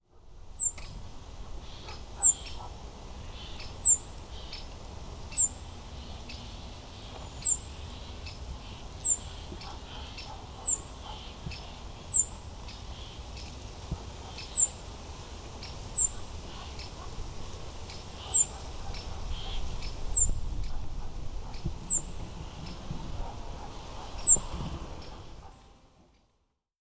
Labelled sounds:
Cirl Bunting (Emberiza cirlus)
- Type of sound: alarm call
- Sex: male
- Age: adult
- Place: Pietrapaola, Province of Cosenza, Calabria, Italy
- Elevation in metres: 600
- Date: 2023-09-23 18:32